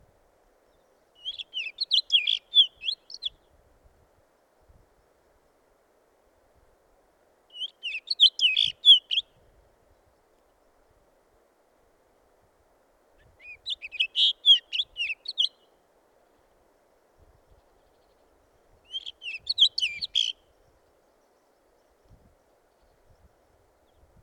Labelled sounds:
Güldenstädt's Redstart (Phoenicurus erythrogastrus)
- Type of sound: song
- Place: Kochkor District, Naryn Province, Kyrgyzstan
- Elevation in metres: 3300
- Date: 2015-06-09 20:15